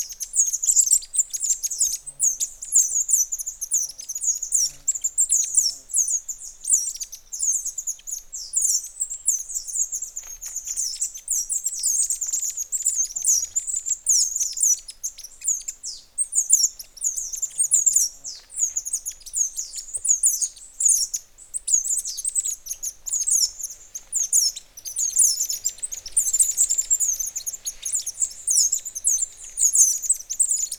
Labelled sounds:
Gilt-edged Tanager (Tangara cyanoventris)